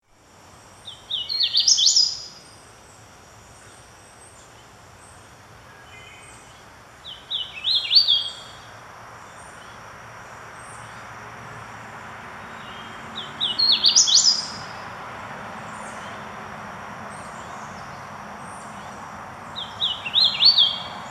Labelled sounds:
Hooded Warbler (Setophaga citrina)
- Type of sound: song
- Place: Oak Ridge, Anderson County, Tennessee, United States
- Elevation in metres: 280
- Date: 2018-06-28 01:30